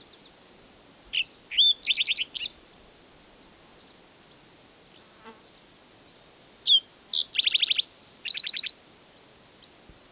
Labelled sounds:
Green-tailed Towhee (Pipilo chlorurus)